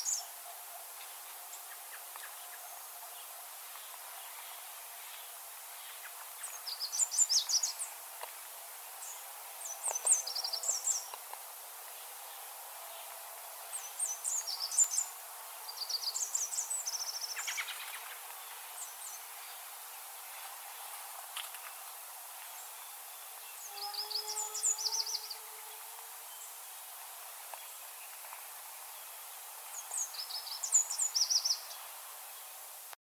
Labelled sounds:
Red Warbler (Cardellina rubra)